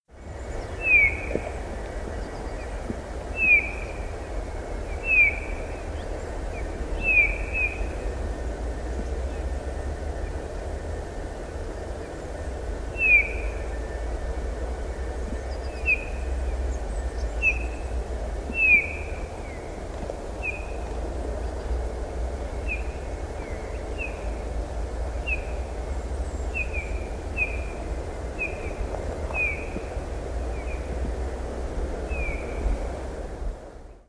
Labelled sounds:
Eurasian Bullfinch (Pyrrhula pyrrhula)
- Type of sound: call
- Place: Jönköping, Jönköpings län, Sweden
- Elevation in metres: 220
- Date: 2014-02-27 10:00